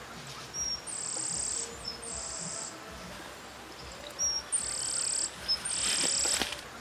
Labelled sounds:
Yellow-browed Sparrow (Ammodramus aurifrons)
- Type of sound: song
- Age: adult
- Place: Estrada belmonte-Porto Velho, Rondônia, Brazil
- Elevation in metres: 60
- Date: 2023-08-05 16:08
- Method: in the hand